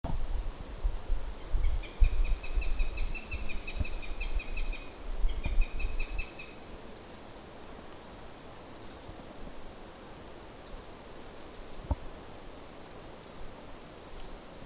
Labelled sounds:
Northern Goshawk (Accipiter gentilis)
- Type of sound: call
- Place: Le Bois-Plage-en-Ré, Charente-Maritime, Nouvelle-Aquitaine, France
- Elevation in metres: 10
- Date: 2015-03-23 11:00